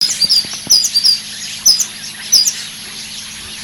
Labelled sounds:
Olive-spotted Hummingbird (Talaphorus chlorocercus)
- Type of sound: call
- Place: Uarini, State of Amazonas, Brazil
- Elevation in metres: 40
- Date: 2018-04-05 08:00